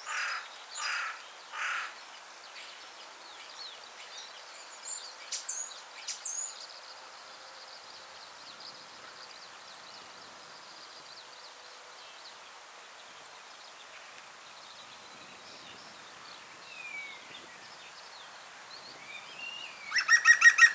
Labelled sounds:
European Green Woodpecker (Picus viridis)
- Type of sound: song